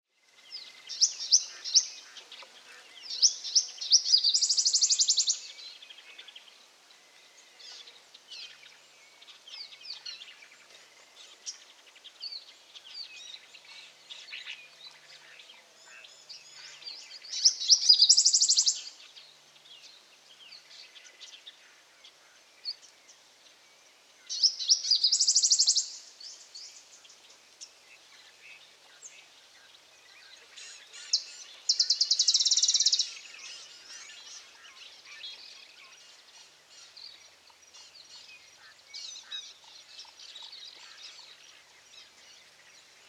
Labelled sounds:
White-bellied Sunbird (Cinnyris talatala)
- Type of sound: call, song
- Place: Manyeleti Game Reserve, South Africa
- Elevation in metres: 360
- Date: 2023-08-30 08:00